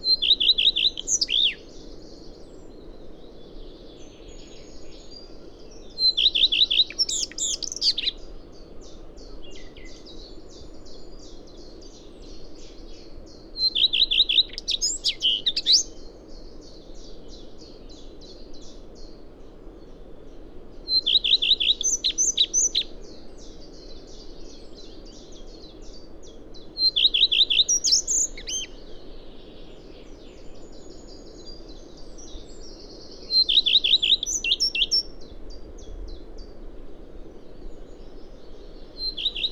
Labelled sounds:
Common Redstart (Phoenicurus phoenicurus)
- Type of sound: song